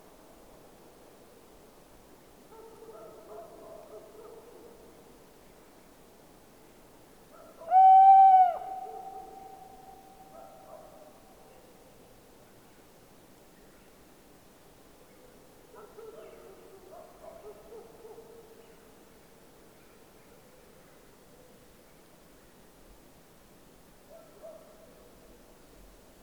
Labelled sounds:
Tawny Owl (Strix aluco)
- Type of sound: call